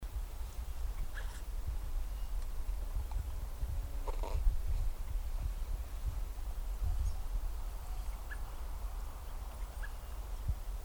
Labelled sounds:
Shear-tailed Grey Tyrant (Muscipipra vetula)
- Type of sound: song
- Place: Casa de Pedra (camino a Agulhas Negras), PN Itatiaia, Rio de Janeiro, Brazil
- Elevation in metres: 2000
- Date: 2004-02-20